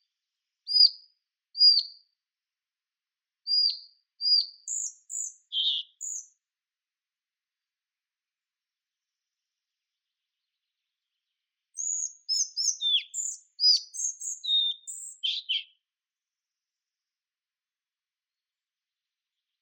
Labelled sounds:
Collared Flycatcher (Ficedula albicollis)
- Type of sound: song